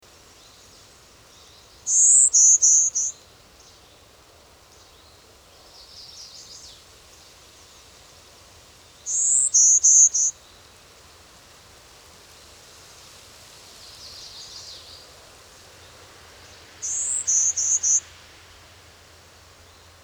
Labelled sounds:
Golden-winged Warbler (Vermivora chrysoptera)
- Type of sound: song
- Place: Coberly Sods, Randolph Co., West Virginia, United States
- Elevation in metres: 850
- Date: 2010-05-03 10:30
- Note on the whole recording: primary song from a hybrid Golden-winged x Blue-winged Warbler of the 'Brewster's' type